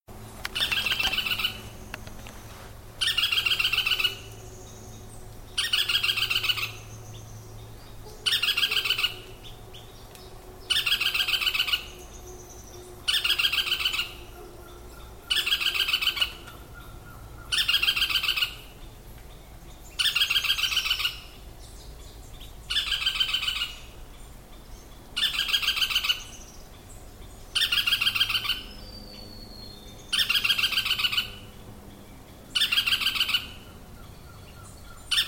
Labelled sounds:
White-eyed Foliage-gleaner (Automolus leucophthalmus)
- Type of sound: call
- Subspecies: sulphurascens
- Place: Lambari, Lambari, Minas Gerais, Brazil
- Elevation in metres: 900
- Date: 2017-06-17 10:14